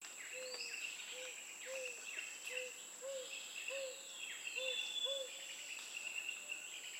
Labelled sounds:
Narina Trogon (Apaloderma narina)
- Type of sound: song
- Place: Ntonso, Kwabre East, Ashanti Region, Ghana
- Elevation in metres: 340
- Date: 2023-01-06 08:30